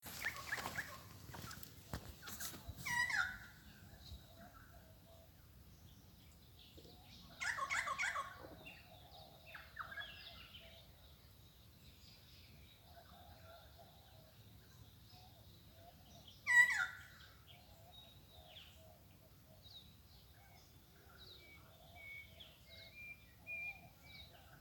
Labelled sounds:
Black Butcherbird (Melloria quoyi)
- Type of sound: song
- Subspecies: spaldingi
- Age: adult
- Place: East Point, Darwin Municipality, Northern Territory, Australia
- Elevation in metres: 20
- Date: 2021-10-28 07:05
- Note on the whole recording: vocalising from treetop in patchy scrub next to mangroves; a range of vocalisations including some subsong